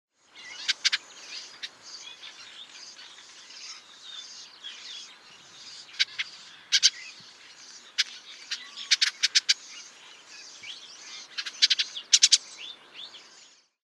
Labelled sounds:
White-tailed Swallow (Hirundo megaensis)
- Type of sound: call
- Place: South of Yabello, Ethiopia
- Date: 2015-12-15 12:00